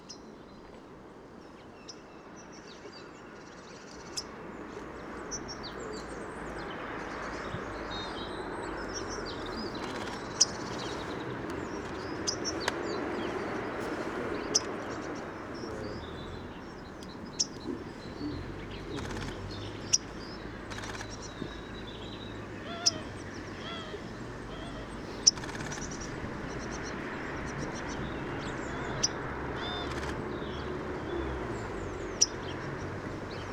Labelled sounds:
Northern Waterthrush (Parkesia noveboracensis)
- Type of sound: call
- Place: Maldon District (near Maldon), Essex, England, United Kingdom
- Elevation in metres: 40
- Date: 2024-01-20 09:30